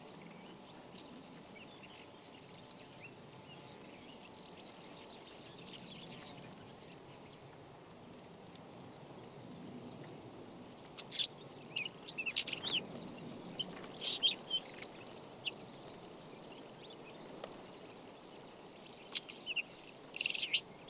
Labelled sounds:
Red-backed Shrike (Lanius collurio)